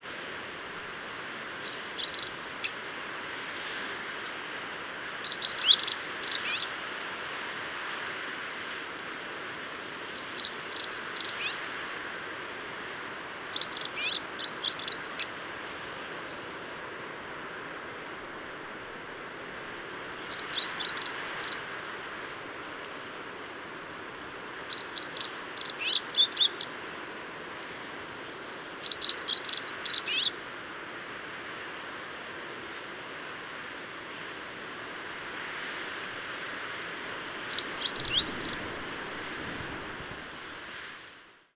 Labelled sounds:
Rock Bunting (Emberiza cia)
- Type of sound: call, song
- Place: PN del Rio Duraten, Valladolid, Spain
- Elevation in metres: 900
- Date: 2013-04-01 10:43